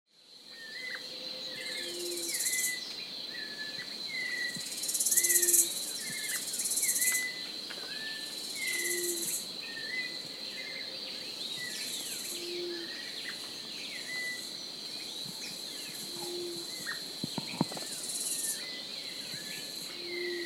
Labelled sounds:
White-throated Quail-Dove (Zentrygon frenata)
- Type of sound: song
- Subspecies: bourcieri
- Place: El Progreso, Zumba, Zamora Chinchipe, Ecuador
- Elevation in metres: 1500
- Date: 2016-10-08 08:30